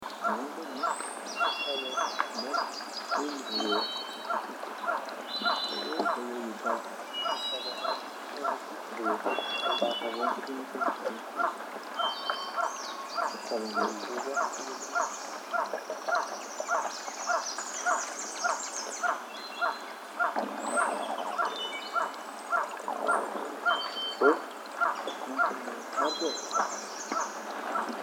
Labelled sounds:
Crimson-rumped Toucanet (Aulacorhynchus haematopygus)
- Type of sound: song
- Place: Distrito Metropolitano de Quito, Pichincha, Ecuador
- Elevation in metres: 1900
- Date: 2014-07-08 09:30